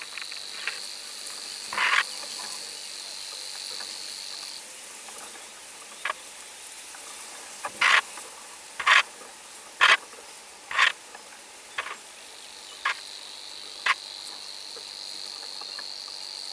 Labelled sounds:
Savi's Warbler (Locustella luscinioides)